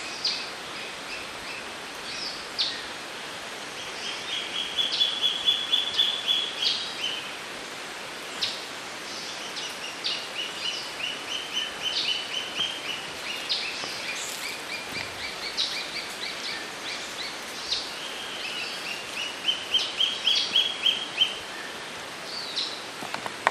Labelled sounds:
Lesser Woodcreeper (Xiphorhynchus fuscus)
- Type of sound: song